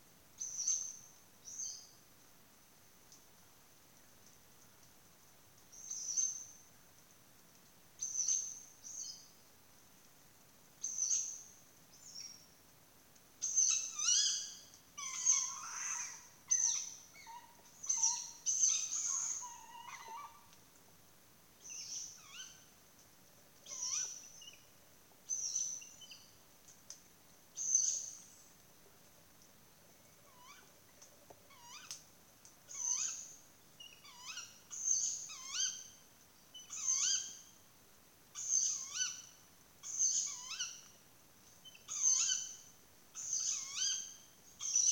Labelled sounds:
Tawny Owl (Strix aluco)
- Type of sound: begging call, call
- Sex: female, uncertain
- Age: adult, juvenile
- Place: Sint-Pietersberg, Maastricht, Limburg, Netherlands
- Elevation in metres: 100
- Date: 2021-07-05 02:25
- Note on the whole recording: The only thing that happened to the recording is that it got converted from 16-bit WAV to MP3 (128kbps). The area has some deciduous forest and open grassland/chalklands, it is close to a river valley. What you hear are begging juvenile Tawny owls and an adult female